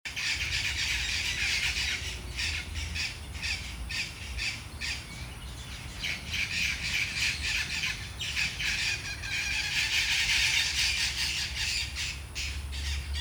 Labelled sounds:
White-fronted Amazon (Amazona albifrons)
- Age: adult, juvenile
- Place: Parque Ecológico y Recreativo "Joyyo Mayu", Tuxtla Gutiérrez, Chiapas, Mexico
- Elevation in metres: 550
- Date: 2019-07-02 8:30